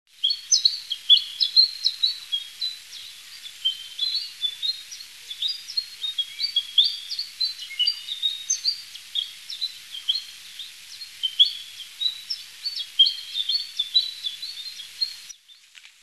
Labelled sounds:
Common Chiffchaff (Phylloscopus collybita)
- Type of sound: song
- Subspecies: tristis
- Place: Haaksbergen, Haaksbergen, Overijssel, Netherlands
- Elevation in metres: 40
- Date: 2017-03-04 14:09
- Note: My bird find, but not my recording. Recorded by Carl Derks on his cellphone, then rather heavily post-processed by me to filter out noise